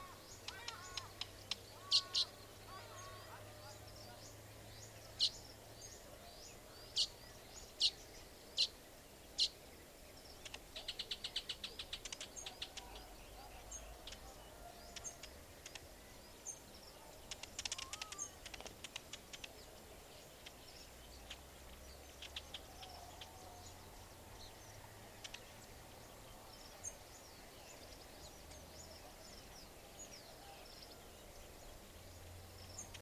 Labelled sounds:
Golden-backed Weaver (Ploceus jacksoni)
- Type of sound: song